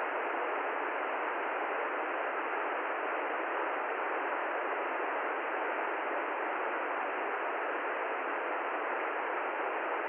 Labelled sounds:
African Wood Owl (Strix woodfordii)
- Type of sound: call